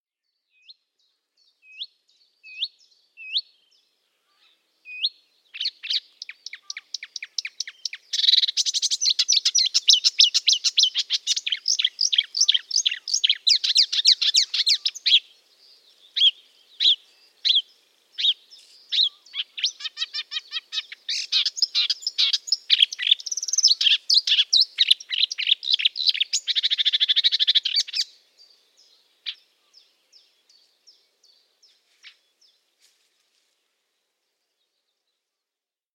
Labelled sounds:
Marsh Warbler (Acrocephalus palustris)
- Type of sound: song
- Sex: male
- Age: adult
- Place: Lauwersoog, Het Hogeland, Groningen, Netherlands
- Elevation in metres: 0
- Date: 2020-05-21 08:30